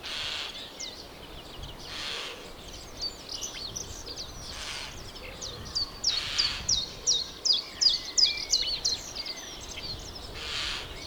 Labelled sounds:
Common Starling (Sturnus vulgaris)
- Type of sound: call
- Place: Gedser, Danmarksgade, Denmark
- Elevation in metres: 8
- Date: 2017-05-21 07:38
- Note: Volume increase applied. Jay (Garrulus glandarius) like call